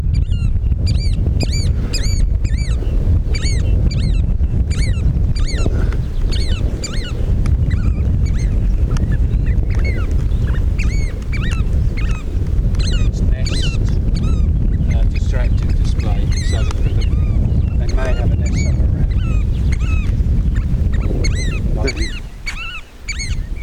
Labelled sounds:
Variable Oystercatcher (Haematopus unicolor)
- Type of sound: it was probably protecting its nest and trying to distract my attention (i haven
- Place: Auckland, Auckland, Auckland, New Zealand
- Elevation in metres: 0
- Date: 2013-05-12 11:00
- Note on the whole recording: Around noon. I am not 100% sure about the species